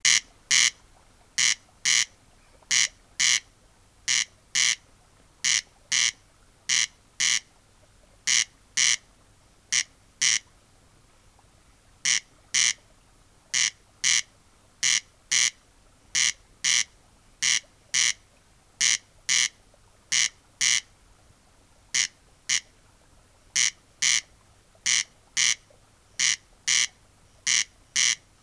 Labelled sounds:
Corn Crake (Crex crex)
- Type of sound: song
- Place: Colonsay, Argyll and Bute Council, Scotland, United Kingdom
- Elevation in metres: 20
- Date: 1991-05-24 23:30
- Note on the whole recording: no filter or processing